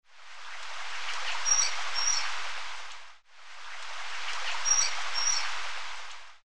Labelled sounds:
Great Thrush (Turdus fuscater)
- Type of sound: call
- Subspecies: gigantodes
- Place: Reserva Numbala, Palanda, Zamora Chinchipe, Ecuador
- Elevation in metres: 2900
- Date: 2021-05-30 07:00